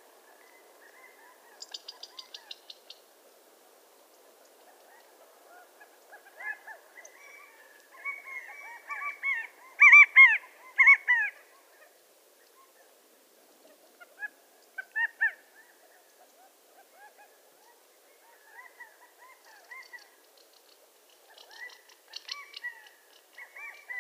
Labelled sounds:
California Quail (Callipepla californica)